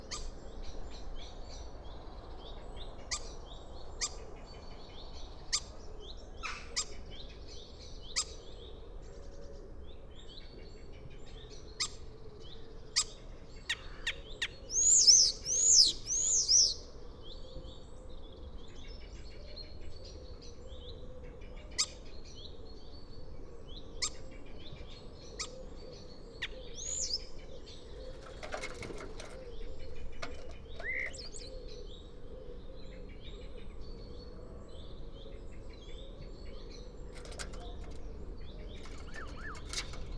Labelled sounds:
Common Starling (Sturnus vulgaris)
- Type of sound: alarm call
- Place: Near Bandon, County Cork, Ireland
- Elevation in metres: 10
- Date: 2022-05-21 07:00